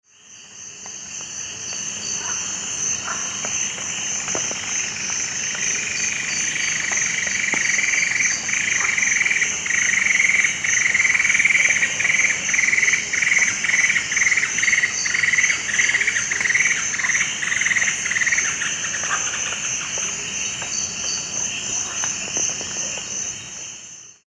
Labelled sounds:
Plain-brown Woodcreeper (Dendrocincla fuliginosa)
- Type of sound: song
- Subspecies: neglecta
- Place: Orellana: Laguna Añangu ('Napo Wildlife Center'), s-bank Río Napo, Ecuador
- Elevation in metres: 230
- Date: 1995-12-14 07:00